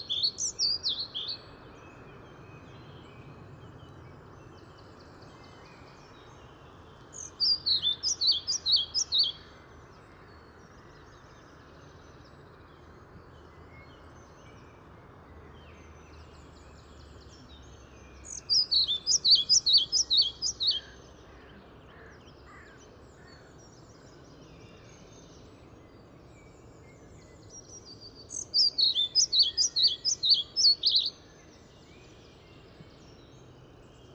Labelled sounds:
European Pied Flycatcher (Ficedula hypoleuca)